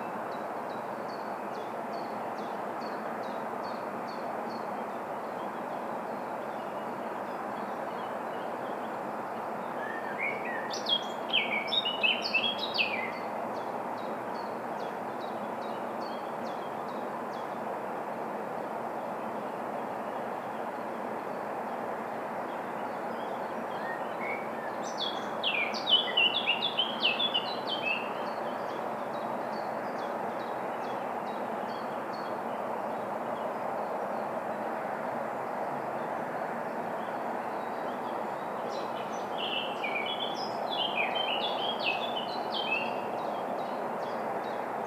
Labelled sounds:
Eurasian Blackcap (Sylvia atricapilla)
- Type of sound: song